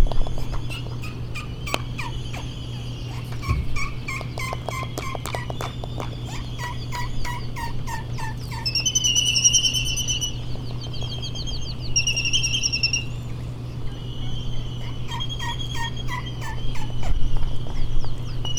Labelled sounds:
Laysan Albatross (Phoebastria immutabilis)